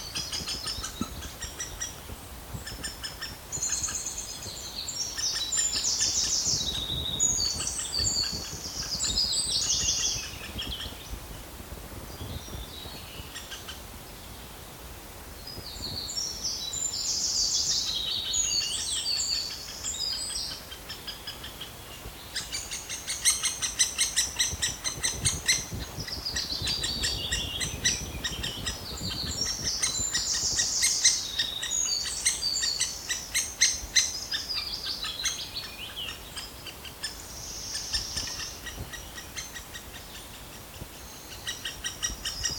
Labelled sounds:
Great Spotted Woodpecker (Dendrocopos major)
- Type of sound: begging call